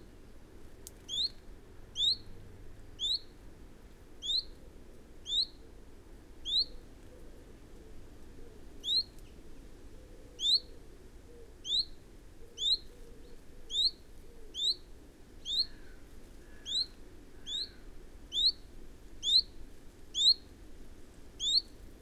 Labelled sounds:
Common Chiffchaff (Phylloscopus collybita)
- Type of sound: call